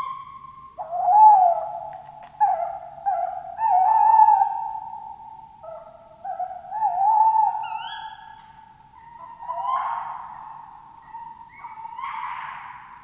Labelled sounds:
Tawny Owl (Strix aluco)
- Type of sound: call